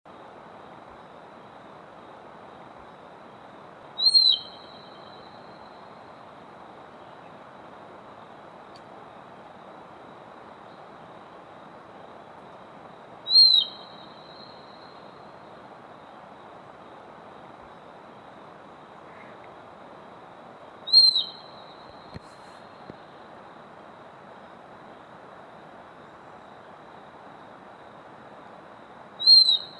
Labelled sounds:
Hooded Antpitta (Grallaricula cucullata)
- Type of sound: song
- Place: Otun Quimbaya, Pereira, Risaralda, Colombia
- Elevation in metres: 2100
- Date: 2021-07-23 07:30